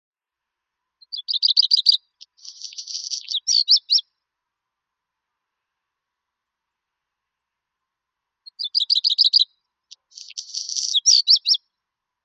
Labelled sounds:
Black Redstart (Phoenicurus ochruros)
- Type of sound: song
- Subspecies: gibraltariensis
- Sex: male
- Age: adult
- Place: Vysoké Tatry, Poprad, Prešovský kraj, Slovakia
- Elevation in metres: 1400
- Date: 2017-05-06 16:00